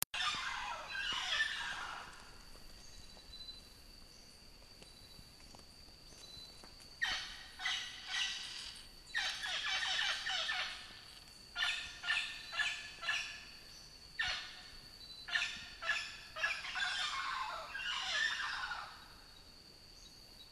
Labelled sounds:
Southern Mealy Amazon (Amazona farinosa)
- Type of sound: call
- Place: Santa Cecilia, Serrania de San Lucas, Colombia
- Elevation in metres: 1550
- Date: 2010-01-10 08:00
- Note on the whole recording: Continuation of previous track